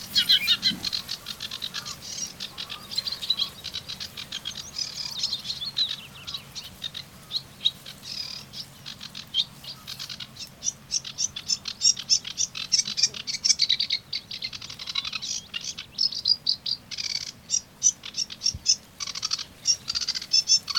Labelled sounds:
Sedge Warbler (Acrocephalus schoenobaenus)
- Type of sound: song
- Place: Nienburg/Weser (near Steyerberg), Detmold, Lower Saxony, Germany
- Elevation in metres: 40
- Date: 2024-04-07 18:30